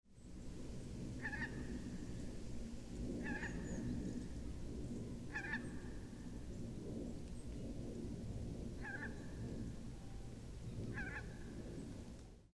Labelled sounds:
Tundra Bean Goose (Anser serrirostris)
- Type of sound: call, flight call
- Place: Akcja Siemianowka Bird Ringing Station (near Siemianowka), Podlaskie Voivodeship, Poland
- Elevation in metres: 150
- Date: 2020-10-28 06:00